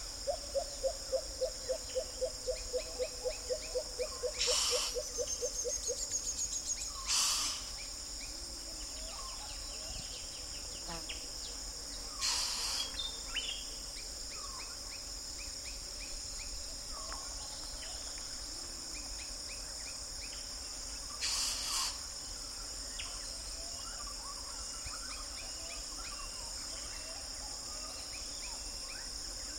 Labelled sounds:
Pheasant Coucal (Centropus phasianinus)
- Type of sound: song